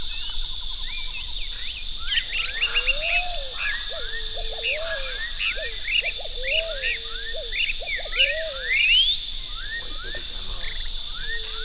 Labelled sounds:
Red-billed Pigeon (Patagioenas flavirostris)
- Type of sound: song
- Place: Cristo Rey, Cayo District, Belize
- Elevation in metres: 190
- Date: 2023-04-25 05:38